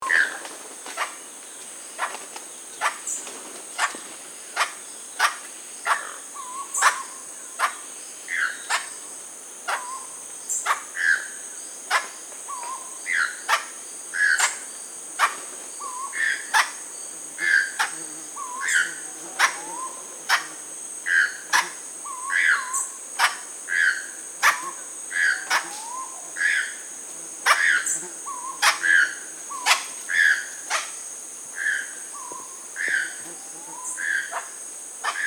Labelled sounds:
Baudo Oropendola (Psarocolius cassini)
- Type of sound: call
- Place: Rio Nuqui near Nuqui, Choco, Colombia
- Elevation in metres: 15
- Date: 2008-07-21 16:15
- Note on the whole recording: Calls from a single bird in a flock of about 25 moving around with 5 Chestnut-headed Oropendolas, Choco Toucan, Purple-throated Fruitcrow, and Black-chested Jay